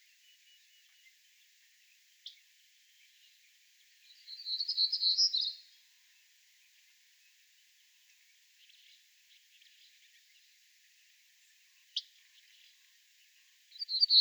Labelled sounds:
Black-throated Grey Warbler (Setophaga nigrescens)
- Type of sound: song